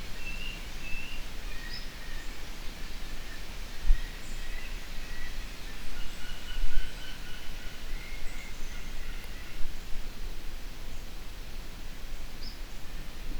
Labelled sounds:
White-tailed Eagle (Haliaeetus albicilla)
- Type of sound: call